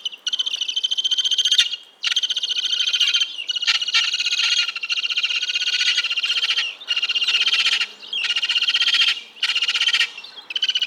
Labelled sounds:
Vulturine Guineafowl (Acryllium vulturinum)